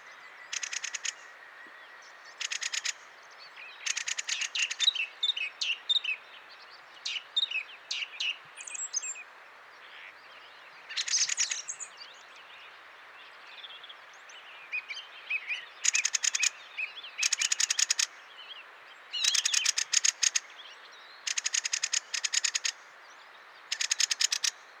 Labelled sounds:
Mistle Thrush (Turdus viscivorus)